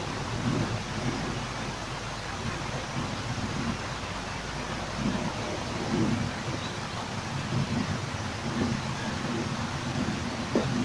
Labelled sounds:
Black Woodpecker (Dryocopus martius)